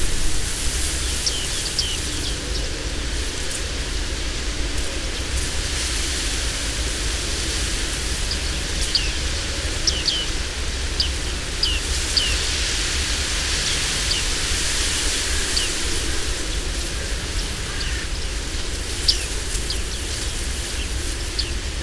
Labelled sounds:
Bearded Reedling (Panurus biarmicus)
- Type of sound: call